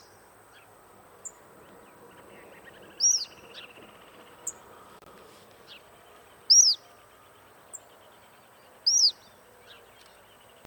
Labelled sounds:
Southern Scrub Flycatcher (Sublegatus modestus)
- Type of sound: call